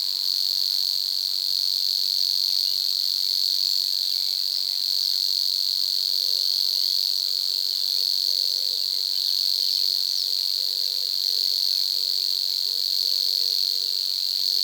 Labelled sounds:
Savi's Warbler (Locustella luscinioides)